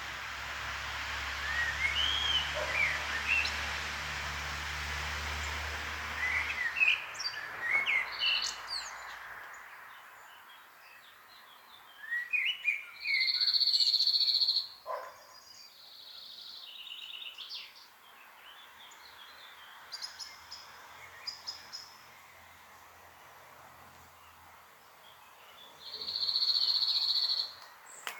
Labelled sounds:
Cirl Bunting (Emberiza cirlus)
- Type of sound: song